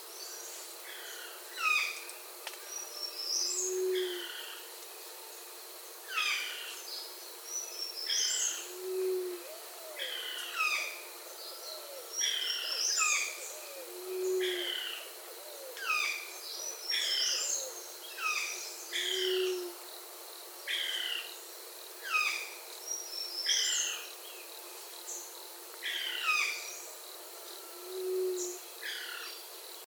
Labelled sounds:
Chiriqui Quail-Dove (Zentrygon chiriquensis)
- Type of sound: song